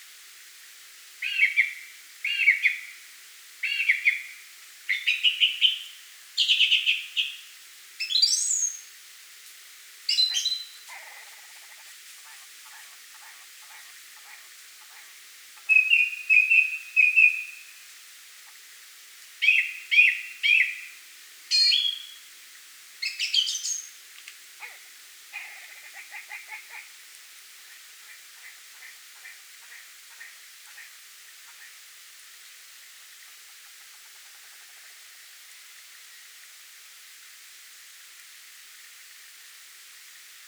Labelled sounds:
Song Thrush (Turdus philomelos)
- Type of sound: song